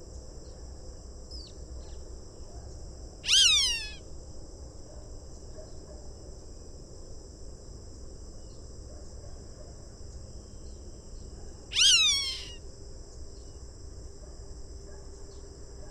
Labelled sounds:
Roadside Hawk (Rupornis magnirostris)
- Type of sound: call